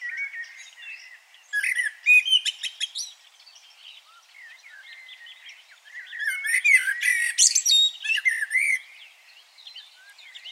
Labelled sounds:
Common Blackbird (Turdus merula)
- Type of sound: song